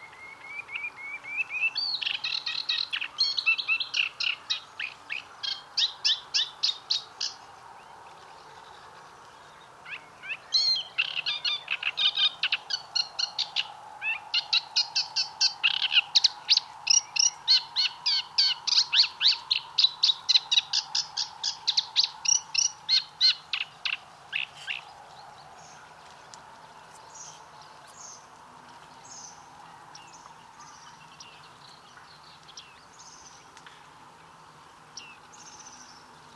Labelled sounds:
Moustached Warbler (Acrocephalus melanopogon)
- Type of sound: song